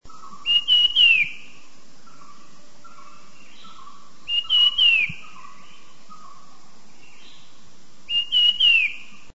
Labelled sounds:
Puff-throated Babbler (Pellorneum ruficeps)
- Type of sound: song
- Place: Khao Yai National Park, Nakhon Ratchasima, Thailand
- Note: In bamboo